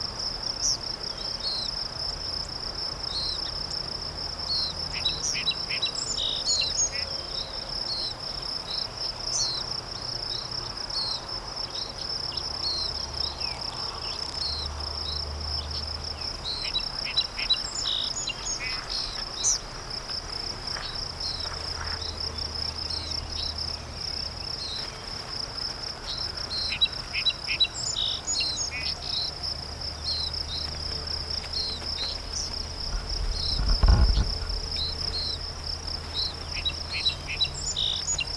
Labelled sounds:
Eastern Kingbird (Tyrannus tyrannus)
- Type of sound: call